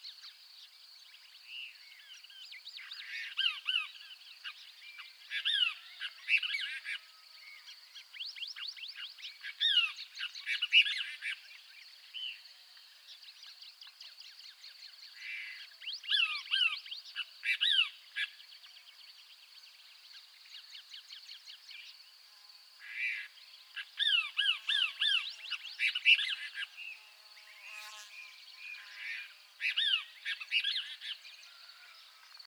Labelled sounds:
Cassin's Kingbird (Tyrannus vociferans)
- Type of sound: dawn song